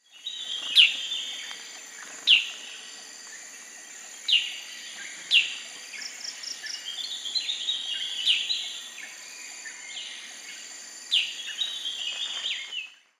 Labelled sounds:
Black-headed Bulbul (Brachypodius melanocephalos)
- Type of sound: call
- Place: Sri Phang Nga National Park, Khura Buri, Chang Wat Phang-nga, Thailand
- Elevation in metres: 70
- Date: 2016-04-16 08:00